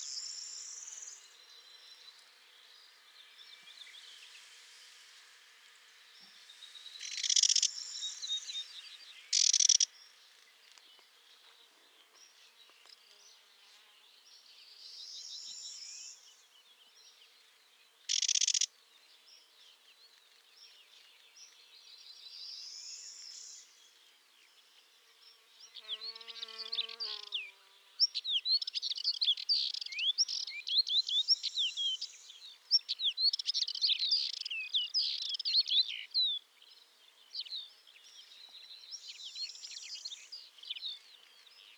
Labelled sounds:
Spectacled Warbler (Curruca conspicillata)